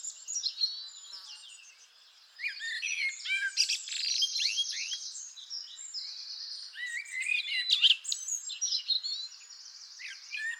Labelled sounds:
Common Blackbird (Turdus merula)
- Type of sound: song